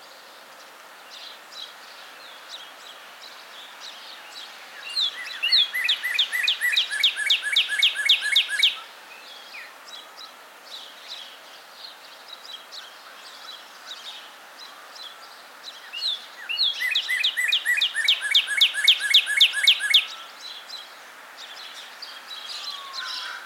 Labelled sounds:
Northern Cardinal (Cardinalis cardinalis)
- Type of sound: song